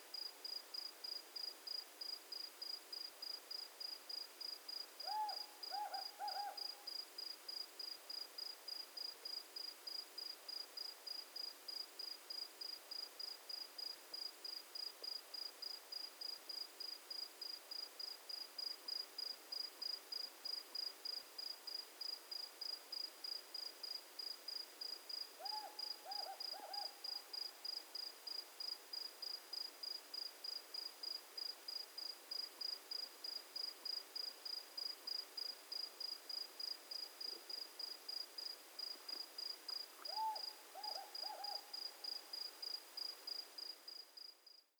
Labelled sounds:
Desert Owl (Strix hadorami)
- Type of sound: song